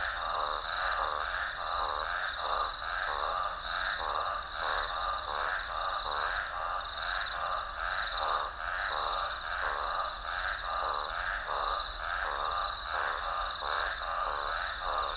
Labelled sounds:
Garman's Toad (Sclerophrys garmani)
- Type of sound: advertisement call